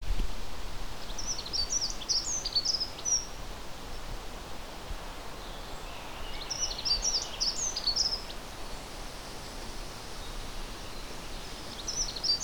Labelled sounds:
Dunnock (Prunella modularis)
- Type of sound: song
- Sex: male
- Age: adult
- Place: Nyköping--Ekensberg, Sweden
- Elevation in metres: 30
- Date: 2020-06-14 12:20